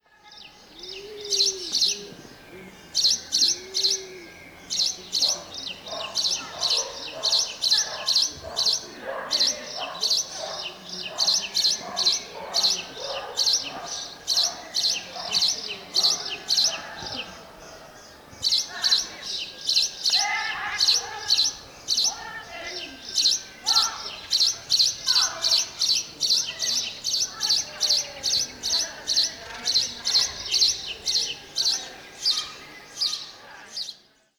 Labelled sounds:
Spanish Sparrow (Passer hispaniolensis)
- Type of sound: song
- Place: Ain Soltane, Ghardimaou, Gouvernorat de Jendouba, Tunisia
- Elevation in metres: 800
- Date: 2015-05-14 17:30